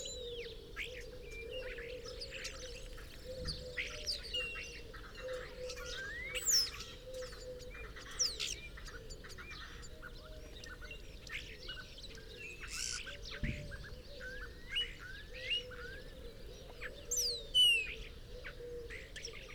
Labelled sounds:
Common Starling (Sturnus vulgaris)